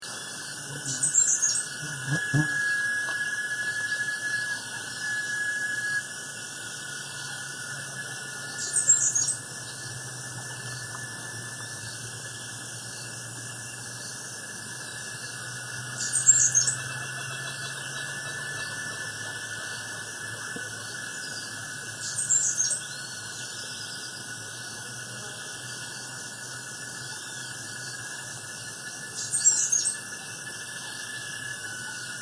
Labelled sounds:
Sooty Grassquit (Asemospiza fuliginosa)
- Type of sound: song
- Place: Reserva Ecológica de Guapi Açu (REGUA), RJ, Brazil
- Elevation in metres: 30
- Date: 2011-12-03 10:37
- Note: Bursts of tinny song. Filtered below 100 Hz and between 2k and 3kHz, to remove loud cicada drone. Signal also amplified 10dB. Recorded from footpaths that encircle the wetlands on the main lodge grounds